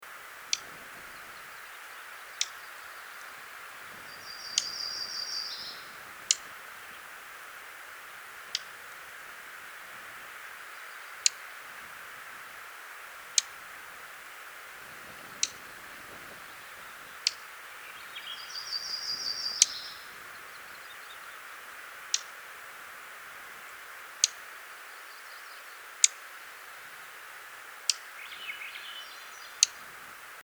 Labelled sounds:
Dark-eyed Junco (Junco hyemalis)
- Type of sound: call
- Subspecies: hyemalis
- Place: Denali Wilderness Within Denali National Park, Denali, Alaska (approx location), United States
- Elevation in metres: 600
- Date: 2015-05-29 13:34